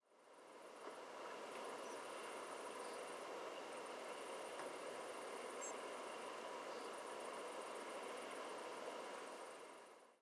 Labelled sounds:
Spotted Flycatcher (Muscicapa striata)
- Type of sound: nocturnal flight call
- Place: Landsort, Nynäshamn Municipality, Stockholms län, Sweden
- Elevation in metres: 10
- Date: 2023-08-23 03:30